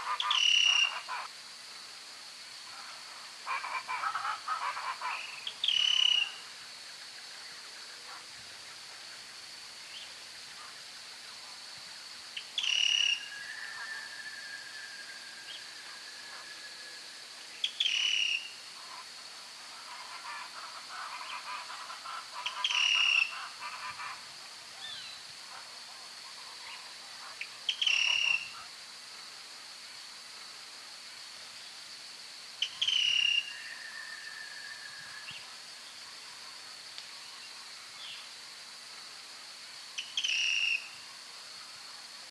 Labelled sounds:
Pearly-vented Tody-Tyrant (Hemitriccus margaritaceiventer)
- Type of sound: song